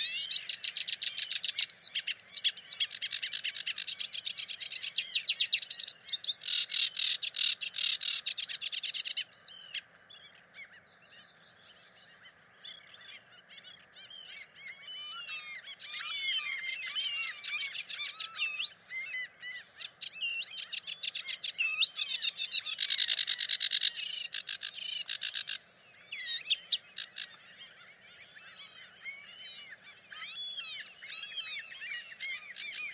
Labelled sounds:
Sedge Warbler (Acrocephalus schoenobaenus)
- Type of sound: song